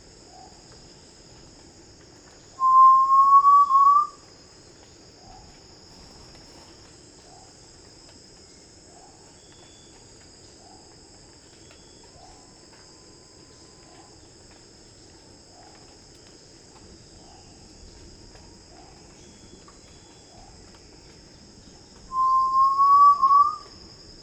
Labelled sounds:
Choco Tinamou (Crypturellus kerriae)
- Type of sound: song